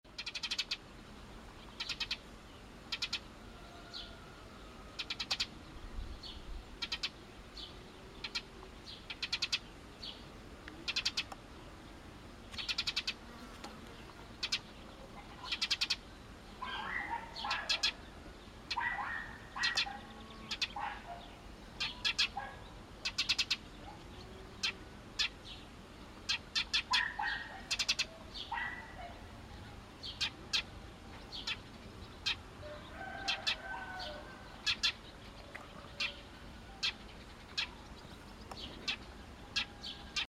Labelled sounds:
Eurasian Tree Sparrow (Passer montanus)
- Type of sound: call
- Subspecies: montanus
- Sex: male
- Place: Toky, Pidvolochys'kyi district, Ternopil's'ka oblast, Ukraine
- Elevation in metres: 4
- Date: 2013-06-20 14:00